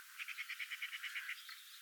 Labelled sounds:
Eurasian Magpie (Pica pica)
- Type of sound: call
- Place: Toherbane, Kerry, County Kerry, Ireland
- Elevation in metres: 20
- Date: 2022-09-14 08:00